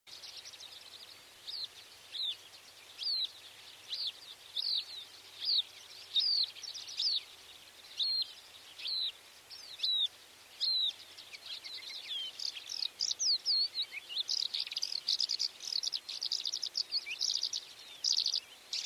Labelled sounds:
Mediterranean Short-toed Lark (Alaudala rufescens)
- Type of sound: song
- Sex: male
- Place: el planerón, belchite, zaragoza, aragón, Spain
- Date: 2017-04-24
- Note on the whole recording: Canto con imitaciones de calandria (Melanocorypha Calandra), y cogujada (Galerida Cristata). Grabado en zona de estepa árida con matorral ralo